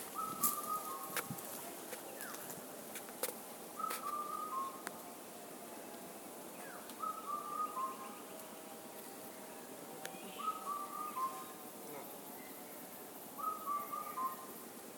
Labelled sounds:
Indian Cuckoo (Cuculus micropterus)
- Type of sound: song
- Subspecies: micropterus
- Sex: male
- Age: adult
- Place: Parmadan, North 24 Parganas, West Bengal, India
- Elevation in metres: 20
- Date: 2022-04-10 11:38
- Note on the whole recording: Dense broadleaved forest with tall trees and dense undergrowth. The sanctuary is known as one of the best Hooded Pitta breeding grounds in the whole world